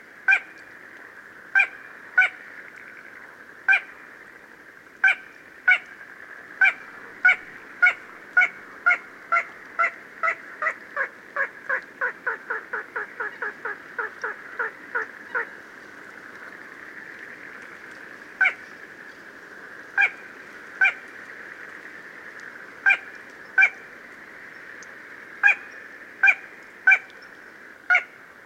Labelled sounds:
Little Crake (Zapornia parva)
- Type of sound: song
- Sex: male
- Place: Søholm engsø, Stevns Municipality, Region Zealand, Denmark
- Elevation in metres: 0
- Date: 2017-05-16 23:00